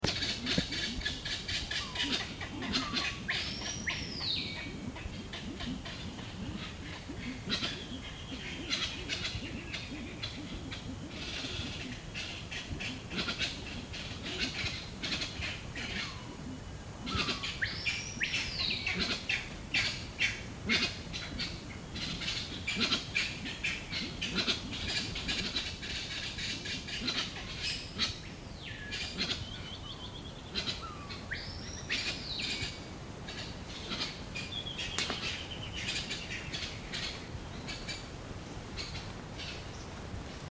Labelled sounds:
Grey-winged Trumpeter (Psophia crepitans)
- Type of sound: alarm
- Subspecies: crepitans
- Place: Rio Grande, Sierra de Imataca, Bolivar, Venezuela
- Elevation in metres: 290
- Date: 1984-04-05